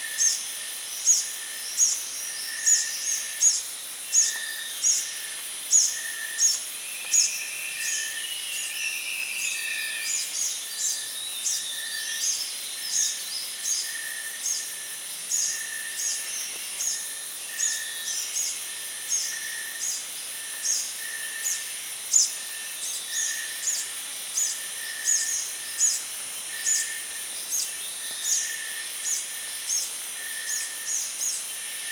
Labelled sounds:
Plain Sunbird (Anthreptes simplex)
- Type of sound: begging call